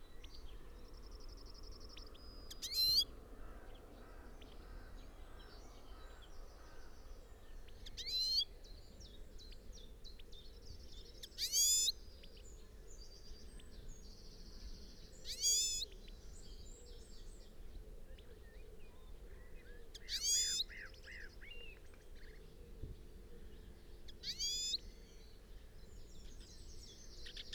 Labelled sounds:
European Goldfinch (Carduelis carduelis)
- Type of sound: call, flight call
- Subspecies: carduelis
- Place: Ryedale District (near East Lutton), North Yorkshire, England, United Kingdom
- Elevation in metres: 100
- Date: 2022-05-20 08:16